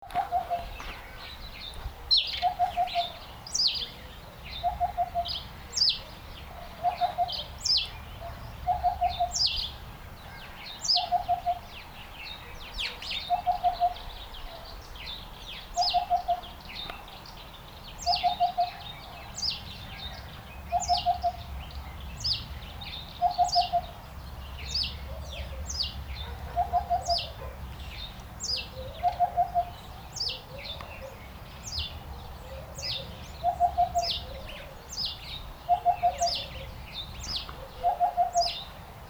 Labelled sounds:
African Hoopoe (Upupa africana)
- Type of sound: call
- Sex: male
- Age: adult
- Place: Fleurdal, Bloemfontein, Free State, South Africa
- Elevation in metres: 1400
- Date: 2022-09-01 11:30